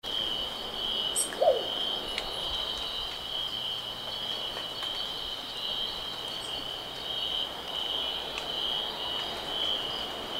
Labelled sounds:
Mottled Owl (Strix virgata)
- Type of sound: call
- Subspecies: centralis
- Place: Rancho Naturalista, Costa Rica
- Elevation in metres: 950
- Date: 2014-01-09 05:30